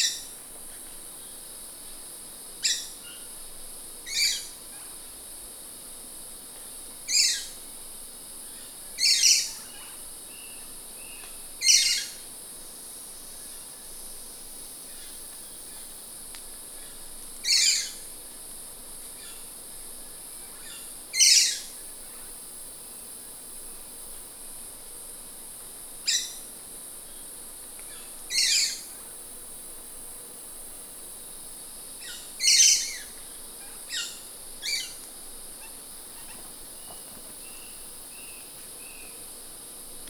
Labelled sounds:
Duchess Lorikeet (Charmosynoides margarethae)
- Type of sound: call